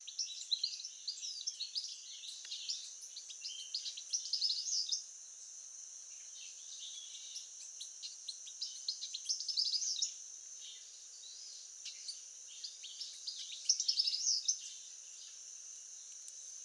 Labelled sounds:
Scrub Euphonia (Euphonia affinis)
- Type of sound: song
- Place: UJAT Las Puertas, Centro, Tabasco, Mexico
- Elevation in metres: 10
- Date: 2023-11-16 08:50